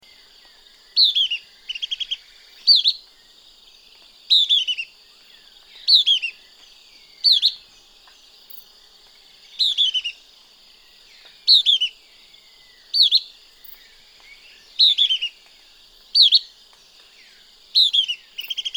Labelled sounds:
Grey-breasted Flycatcher (Lathrotriccus griseipectus)
- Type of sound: dawn song
- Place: El Chorro, Zamora-Chinchipe, Ecuador
- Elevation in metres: 950
- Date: 2012-04-12 06:20
- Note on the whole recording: natural vocalization; dawn song from a bird perched part way up a tall roadside tree